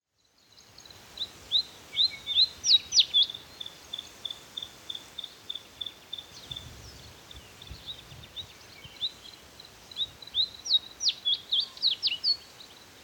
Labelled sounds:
Cape Bunting (Emberiza capensis)
- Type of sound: flight call, song
- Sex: male
- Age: adult
- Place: Schoemansdrift Bridge (near Vredefort), Fezile Dabi District Municipality, Free State, South Africa
- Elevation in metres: 1300
- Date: 1991-10-21 09:00
- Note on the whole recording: A bird singing from a boulder in woodland / thornveld along a rural road. Two flight calls are uttered between 0:37 and 0:40. Minimal high pass filtering applied; normalized to -9dB